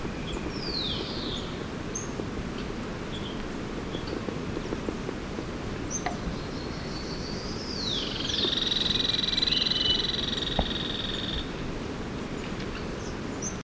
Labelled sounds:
Yellow-vented Woodpecker (Veniliornis dignus)
- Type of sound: song